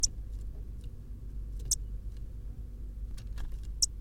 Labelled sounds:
Orange-crowned Warbler (Leiothlypis celata)
- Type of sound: call
- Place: Topolobampo, Ahome, Sinaloa, Mexico
- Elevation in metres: 0
- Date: 2020-01-08 11:00